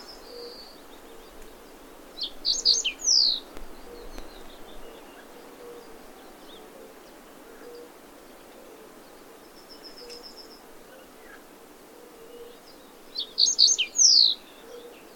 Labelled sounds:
Common Reed Bunting (Emberiza schoeniclus)
- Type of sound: song